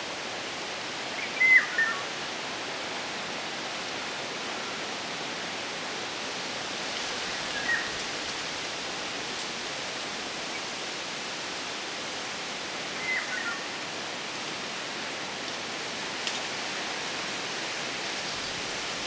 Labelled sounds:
Eurasian Golden Oriole (Oriolus oriolus)
- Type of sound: song